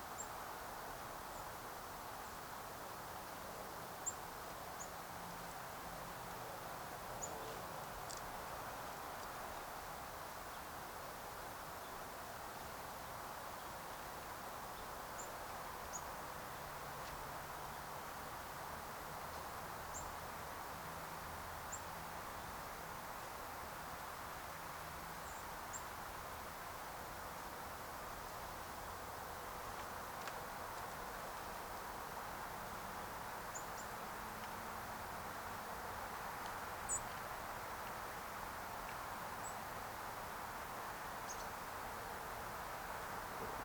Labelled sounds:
Carolina Chickadee (Poecile carolinensis)
- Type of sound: call
- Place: Valley Forge National Historical Park, Montgomery County, Pennsylvania, United States
- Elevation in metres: 60
- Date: 2017-01-16 14:44